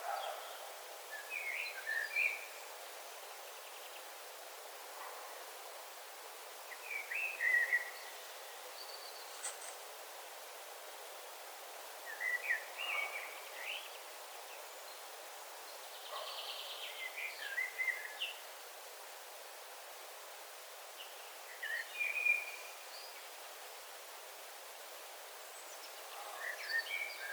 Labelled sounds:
European Robin (Erithacus rubecula)
- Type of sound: song